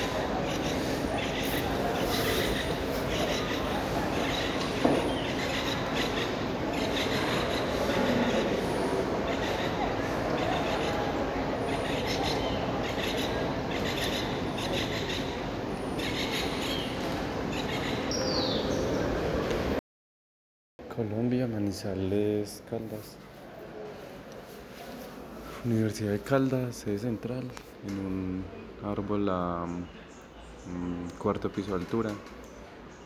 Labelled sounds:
Acorn Woodpecker (Melanerpes formicivorus)